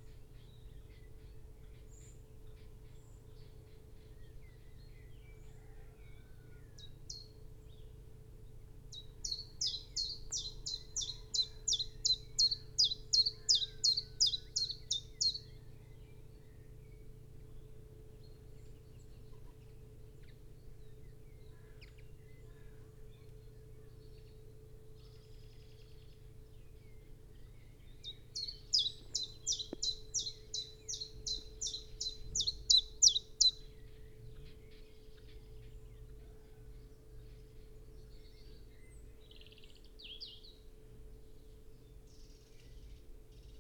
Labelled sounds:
Common Chiffchaff (Phylloscopus collybita)
- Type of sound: song